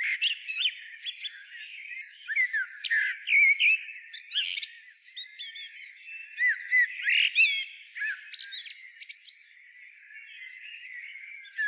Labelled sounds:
Common Blackbird (Turdus merula)
- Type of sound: song